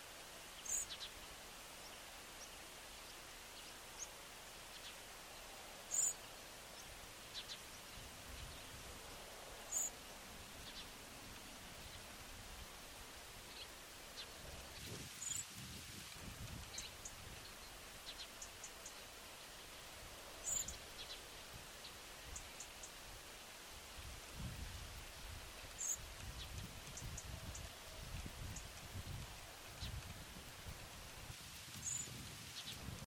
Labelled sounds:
Common Blackbird (Turdus merula)
- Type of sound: call